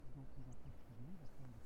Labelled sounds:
Little Bunting (Emberiza pusilla)
- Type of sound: flight call
- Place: Carolles, Manche, Normandie, France
- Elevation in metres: 40
- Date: 2019-10-14 10:00
- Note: En migration active